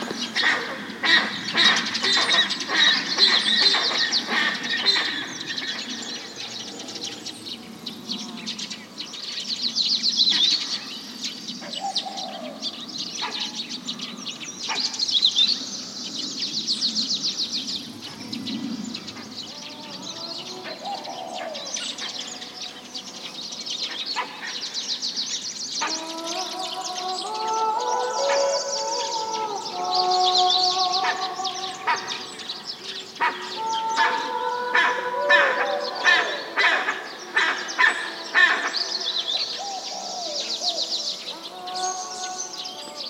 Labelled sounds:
Brown Eared Pheasant (Crossoptilon mantchuricum)
- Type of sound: call
- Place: Xuanzhong Si (Temple), Jiaocheng, Shanxi Province, China
- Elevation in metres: 1000
- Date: 2017-05-15 10:00